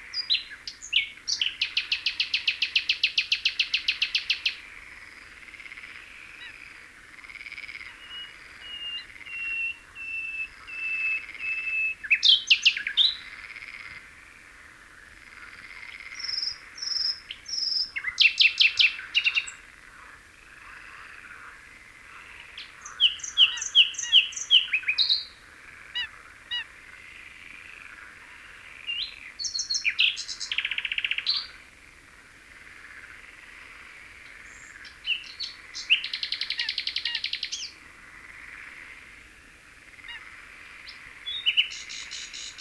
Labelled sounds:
Common Nightingale (Luscinia megarhynchos)
- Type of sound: song